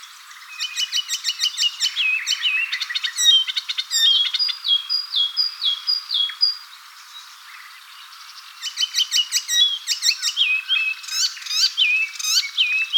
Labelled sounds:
Icterine Warbler (Hippolais icterina)
- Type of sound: song